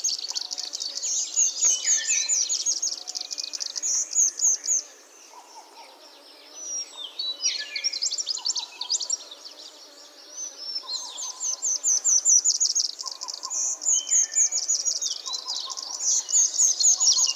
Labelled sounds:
Stripe-throated Jery (Neomixis striatigula)
- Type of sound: song